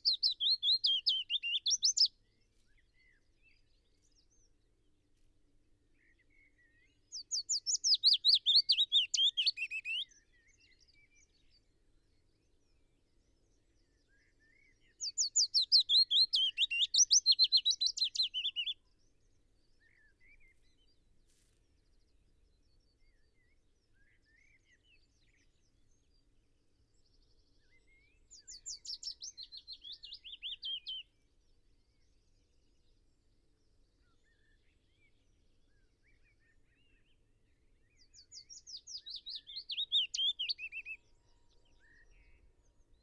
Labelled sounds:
Willow Warbler (Phylloscopus trochilus)
- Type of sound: song